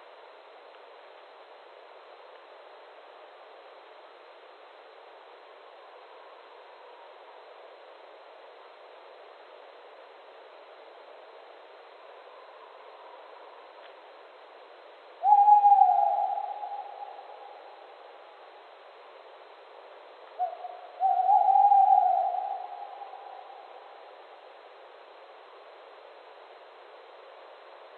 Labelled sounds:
Tawny Owl (Strix aluco)
- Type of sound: song